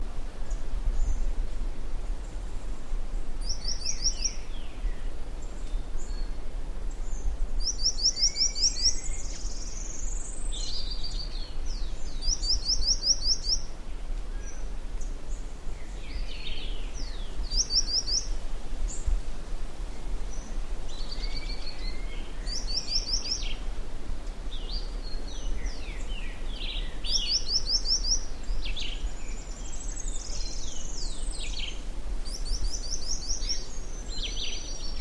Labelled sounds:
Creamy-bellied Gnatcatcher (Polioptila lactea)
- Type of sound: song
- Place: Estação Ecológica Mata Preta, Abelardo Luz, Santa Catarina, Brazil
- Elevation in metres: 900
- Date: 2013-10-28 08:30